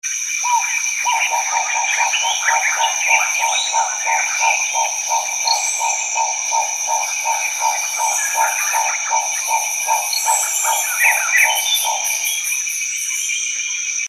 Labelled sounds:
Yellow-billed Turaco (Tauraco macrorhynchus)
- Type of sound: call, song
- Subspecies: verreauxii
- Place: Korup National Park, Cameroon
- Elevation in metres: 100
- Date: 2012-03-30
- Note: a pair moving through a huge tree at the edge of camp